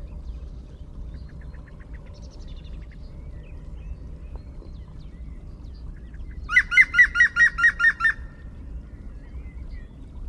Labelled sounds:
European Green Woodpecker (Picus viridis)
- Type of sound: song